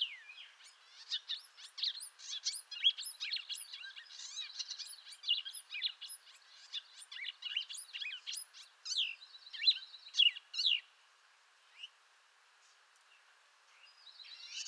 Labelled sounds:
Plumbeous Vireo (Vireo plumbeus)